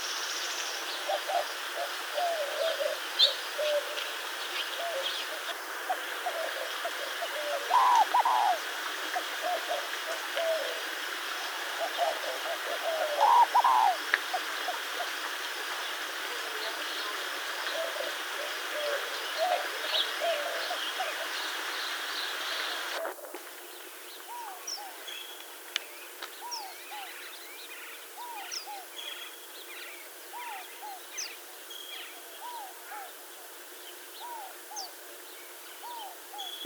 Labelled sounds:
Inca Dove (Columbina inca)